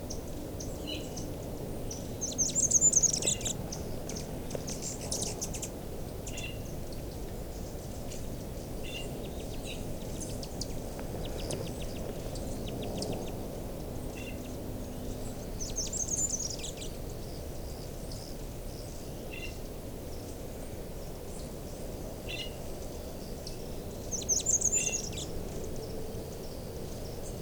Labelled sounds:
Cinnamon-bellied Flowerpiercer (Diglossa baritula)
- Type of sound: song
- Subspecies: baritula
- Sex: male
- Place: Coajomulco, Huitzilac, Morelos, Mexico
- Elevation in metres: 2600
- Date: 2020-11-28 07:00